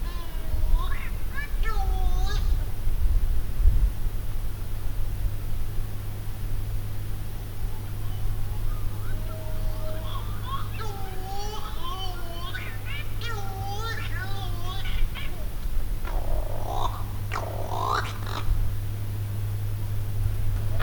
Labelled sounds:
Scopoli's Shearwater (Calonectris diomedea)
- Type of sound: call
- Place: Lampedusa e Linosa (near Linosa), Free municipal consortium of Agrigento, Sicily, Italy
- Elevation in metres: 20
- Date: 2023-10-17 23:00